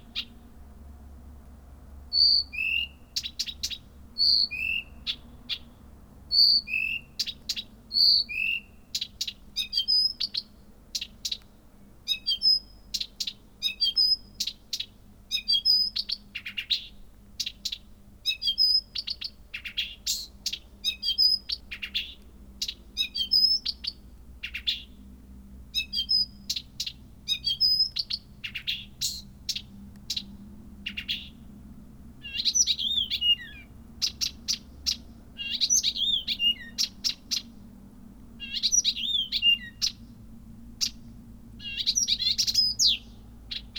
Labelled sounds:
Blyth's Reed Warbler (Acrocephalus dumetorum)